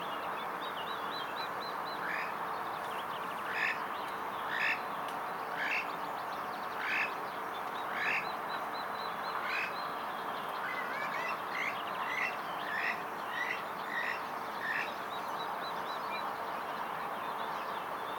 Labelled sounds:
Western Swamphen (Porphyrio porphyrio)
- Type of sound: call
- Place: Chavornay, Jura-Nord vaudois, Vaud, Switzerland
- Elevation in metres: 440
- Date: 2020-07-08 07:00